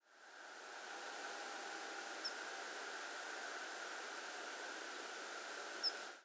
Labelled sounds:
Tree Pipit (Anthus trivialis)
- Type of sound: flight call
- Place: Tychy Hetmańska (near Tychy), Tychy, śląskie, Poland
- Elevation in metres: 260
- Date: 2019-09-01 07:45